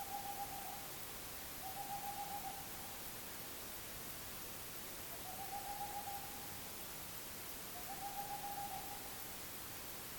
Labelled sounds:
Boreal Owl (Aegolius funereus)
- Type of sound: song